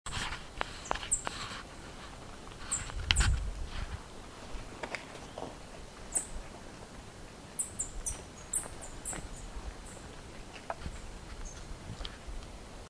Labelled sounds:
Saffron-crowned Tanager (Tangara xanthocephala)
- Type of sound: call
- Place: Quinchia, Departamento de Risaralda, Colombia
- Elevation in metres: 1650
- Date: 2012-07-21 07:29